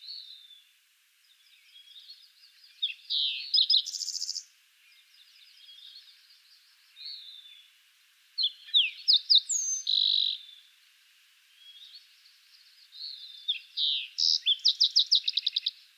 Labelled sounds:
Green-tailed Towhee (Pipilo chlorurus)
- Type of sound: dawn song